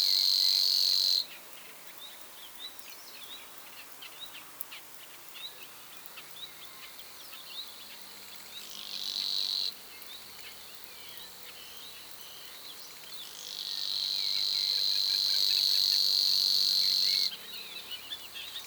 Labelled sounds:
Savi's Warbler (Locustella luscinioides)